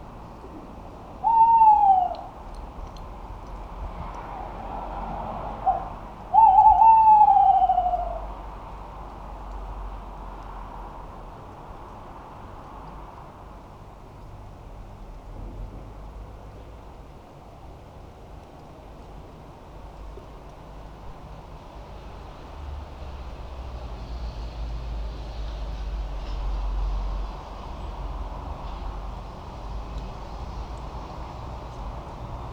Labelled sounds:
Tawny Owl (Strix aluco)
- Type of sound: song